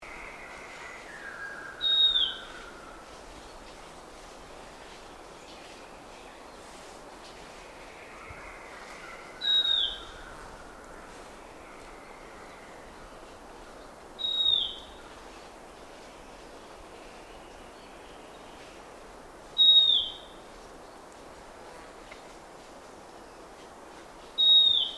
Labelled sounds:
Long-billed Wren-Babbler (Napothera malacoptila)
- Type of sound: song
- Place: Bompu, Arunachal Pradesh, India
- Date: 2009-02-16
- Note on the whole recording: Singing close by at forest edge along road below Bompu Camp, Eagle Nest. Seen several times